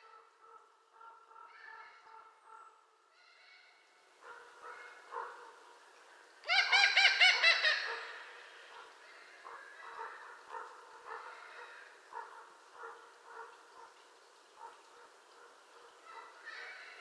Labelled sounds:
Thick-billed Parrot (Rhynchopsitta pachyrhyncha)
- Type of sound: call